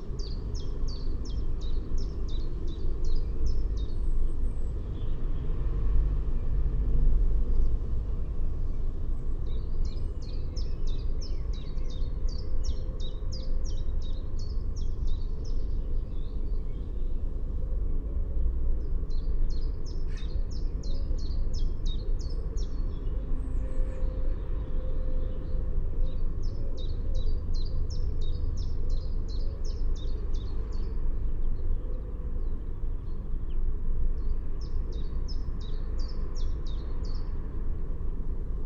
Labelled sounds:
Common Chiffchaff (Phylloscopus collybita)
- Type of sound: song